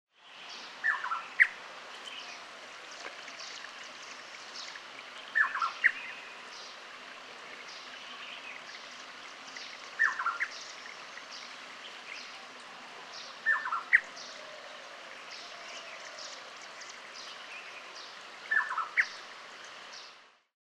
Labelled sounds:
Rusty-cheeked Scimitar Babbler (Erythrogenys erythrogenys)
- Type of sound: duet, song
- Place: Pangot, Uttarakhand, India
- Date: 2019-04-11 17:30